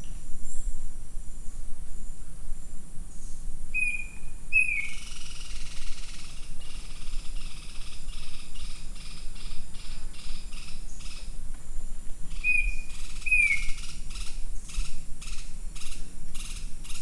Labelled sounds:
Chestnut-backed Antbird (Poliocrania exsul)